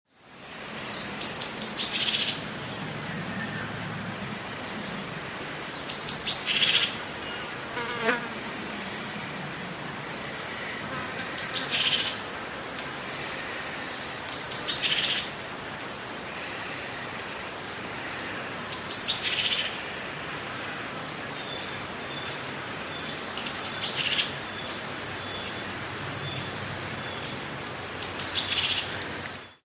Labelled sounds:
Cinereous Tit (Parus cinereus)
- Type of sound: call
- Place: KSNP; Kuala Selangor, Selangor, Malaysia
- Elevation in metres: 10
- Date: 2015-12-19 14:30